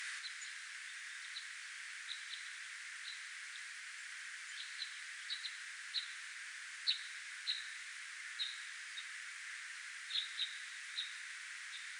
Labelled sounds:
Red Crossbill (Loxia curvirostra)
- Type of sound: flight call
- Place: Siebentischwald, Augsburg, Bavarian Swabia, Bavaria(katta 1), Germany
- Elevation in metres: 500
- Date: 2016-02-09 10:00